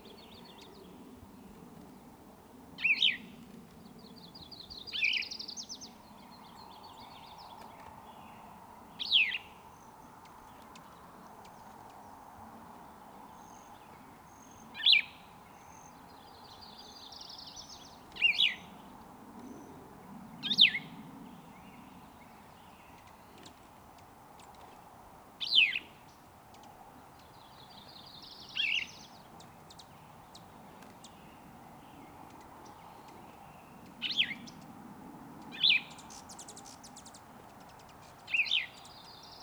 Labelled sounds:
Plumbeous Vireo (Vireo plumbeus)
- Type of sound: song
- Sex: male
- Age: adult
- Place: Cibola National Forest, Cienega horse trail parking, New Mexico, United States
- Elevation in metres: 2200
- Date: 2023-05-03 09:00
- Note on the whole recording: Bird singing from pine tree on wooded slope